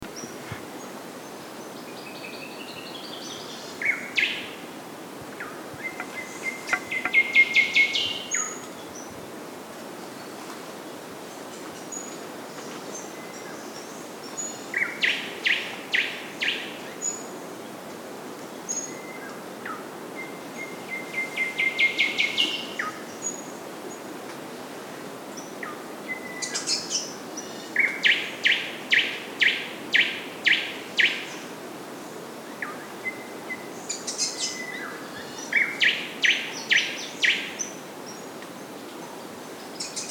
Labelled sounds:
Regent Whistler (Pachycephala schlegelii)
- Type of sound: song
- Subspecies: schlegelii
- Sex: male
- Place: Arfak Mountain Trek, near Mokwan Village, West Papua >1800m (approx), Indonesia
- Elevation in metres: 2000
- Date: 2013-08-05 16:51